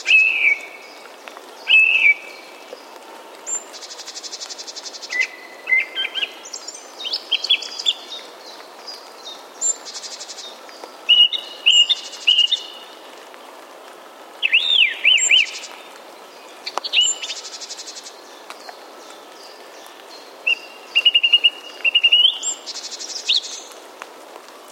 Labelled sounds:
Song Thrush (Turdus philomelos)
- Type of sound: song